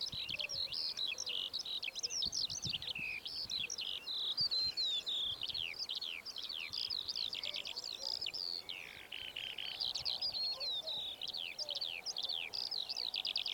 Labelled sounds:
Eurasian Skylark (Alauda arvensis)
- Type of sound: song
- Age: adult
- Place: Gmina Krobia (near Chwałkowo), Gostyń County, Greater Poland Voivodeship, Poland
- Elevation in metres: 110
- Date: 2022-05-08 07:40
- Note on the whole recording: Arable field. Cereal crop. Flight song. No edit